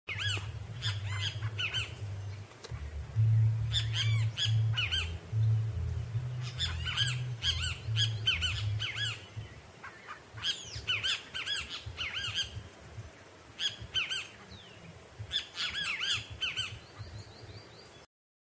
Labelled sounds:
Great Kiskadee (Pitangus sulphuratus)
- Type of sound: song
- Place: Finca La Florida, Somotillo, Chinandega, Nicaragua
- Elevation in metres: 50
- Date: 2011-06-09 11:18